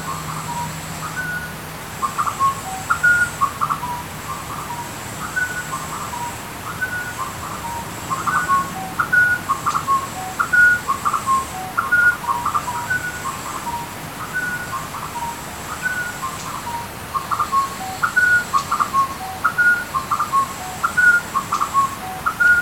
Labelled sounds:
Song Wren (Cyphorhinus phaeocephalus)
- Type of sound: song